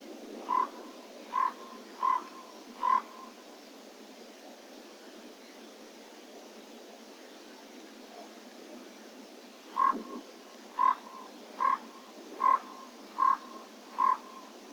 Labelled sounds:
Northern Raven (Corvus corax)
- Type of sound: call
- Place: Westbroek, De Bilt, Utrecht, Netherlands
- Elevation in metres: 0
- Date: 2017-01-17 13:47